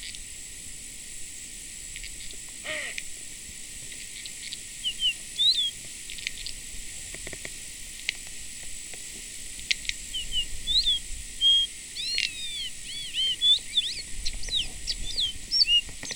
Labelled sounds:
Ibera Seedeater (Sporophila digiacomoi)
- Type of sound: song